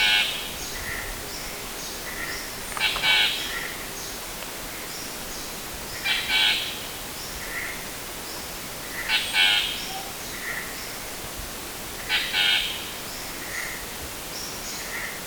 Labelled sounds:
Black-fronted Bushshrike (Chlorophoneus nigrifrons)
- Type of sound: call